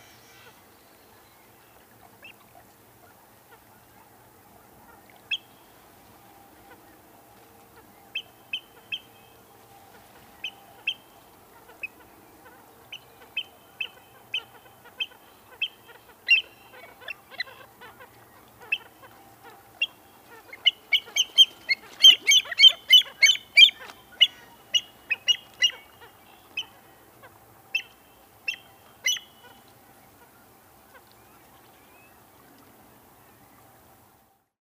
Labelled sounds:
American Avocet (Recurvirostra americana)
- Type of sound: call